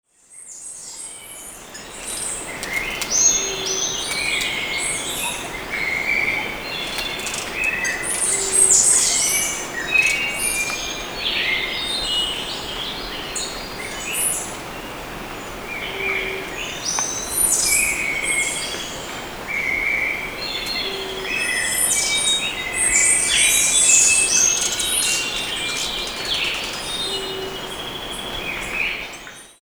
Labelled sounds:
White-faced Quail-Dove (Zentrygon albifacies)
- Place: Cusuco National Park, Honduras
- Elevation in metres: 1611
- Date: 2012-07-06 07:30